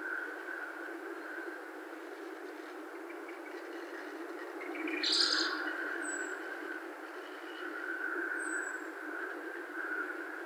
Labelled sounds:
Common Blackbird (Turdus merula)